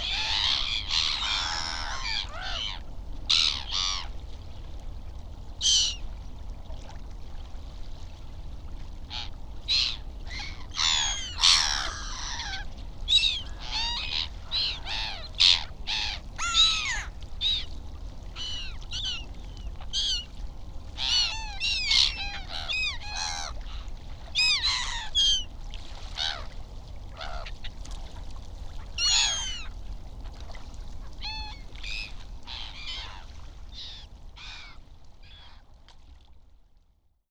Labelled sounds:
Black-headed Gull (Chroicocephalus ridibundus)
- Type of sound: Different vocalizations